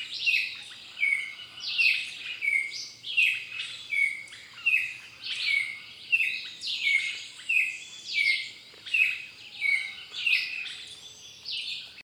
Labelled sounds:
Red-crowned Ant Tanager (Habia rubica)
- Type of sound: song